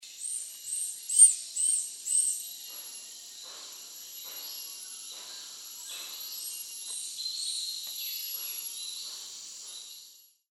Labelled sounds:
Brown Barbet (Caloramphus fuliginosus)
- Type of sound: song
- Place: Rainforest Discovery Center, Sepilok, Sabah, Borneo, Malaysia
- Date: 2017-02-10 10:30